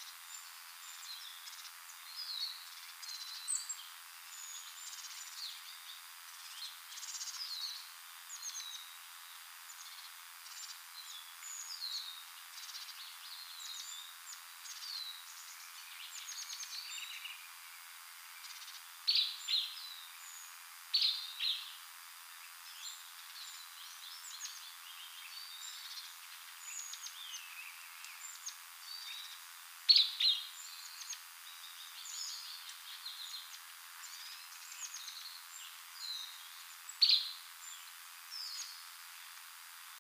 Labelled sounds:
Buff-breasted Flycatcher (Empidonax fulvifrons)
- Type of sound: song